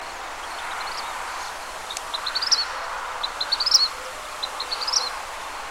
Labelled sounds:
Vermilion Flycatcher (Pyrocephalus obscurus)
- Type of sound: song
- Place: Black Tank along Highway 175, Oaxaca, Mexico
- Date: 2001-03-10 18:00
- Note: ID certainty 100%. (Archiv. tape 121 side A track 14 seq. A)